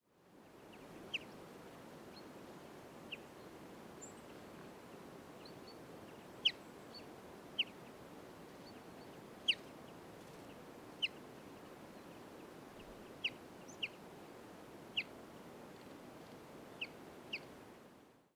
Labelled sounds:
Common Chaffinch (Fringilla coelebs)
- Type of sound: call, flight call, jup-calls
- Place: Sääre, Saaremaa Parish, Saare maakond, Estonia
- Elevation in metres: 0
- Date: 2021-10-12 08:30